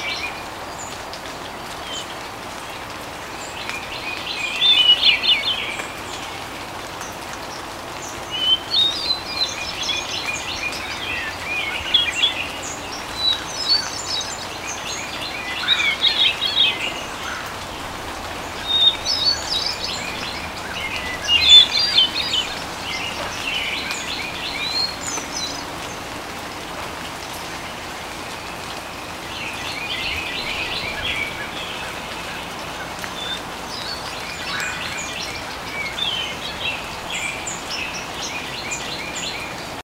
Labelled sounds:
Hermit Thrush (Catharus guttatus)
- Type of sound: song